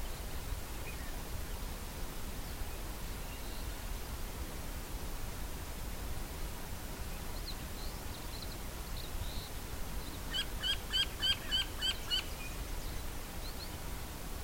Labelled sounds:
Red-throated Wryneck (Jynx ruficollis)
- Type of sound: call